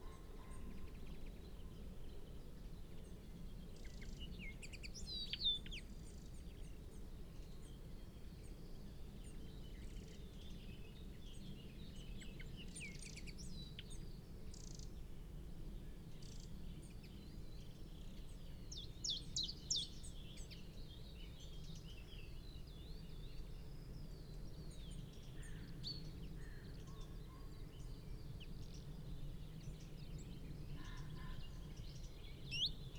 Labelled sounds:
Common Chiffchaff (Phylloscopus collybita)